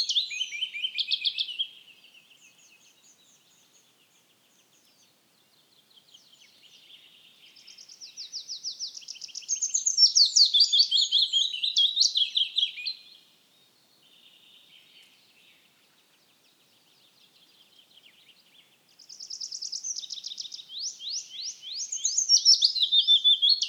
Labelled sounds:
Willow Warbler (Phylloscopus trochilus)
- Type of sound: song